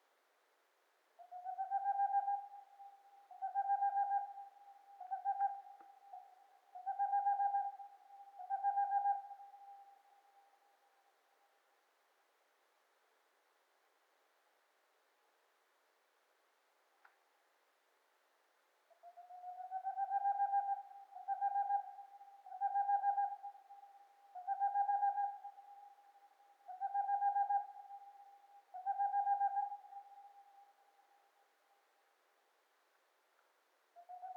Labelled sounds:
Boreal Owl (Aegolius funereus)
- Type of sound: song